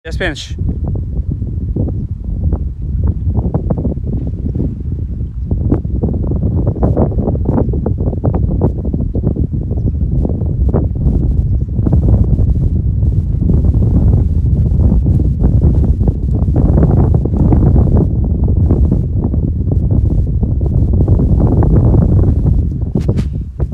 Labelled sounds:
White Wagtail (Motacilla alba)
- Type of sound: call, flight call
- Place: Norrköping Municipality, Östergötland County, Sweden
- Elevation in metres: 50
- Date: 2023-11-05 14:45